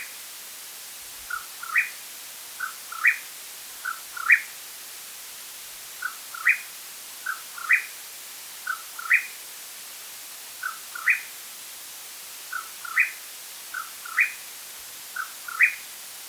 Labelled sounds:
Mexican Whip-poor-will (Antrostomus arizonae)
- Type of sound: song